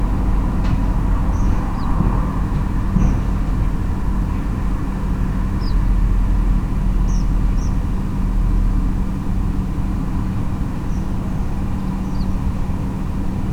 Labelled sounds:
Ortolan Bunting (Emberiza hortulana)
- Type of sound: flight call, nocturnal flight call
- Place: Skanörs södra stadspark, Vellinge Municipality, Skåne län, Sweden
- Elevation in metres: 0
- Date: 2020-09-11 06:20
- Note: Tslew calls